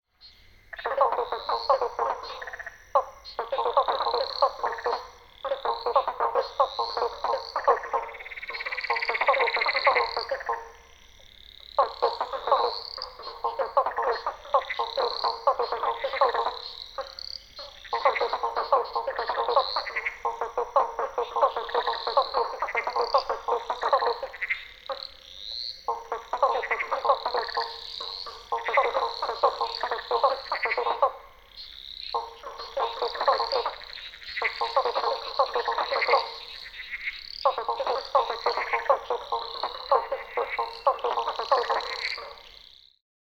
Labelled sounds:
Northern Bullfrog (Limnodynastes terraereginae)
- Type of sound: advertisement call
- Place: Wallangra, New South Wales, Australia
- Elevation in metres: 500
- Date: 2015-10-15 15:30